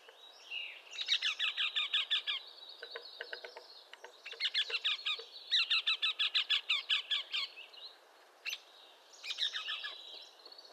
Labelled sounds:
Hairy Woodpecker (Leuconotopicus villosus)
- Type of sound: alarm call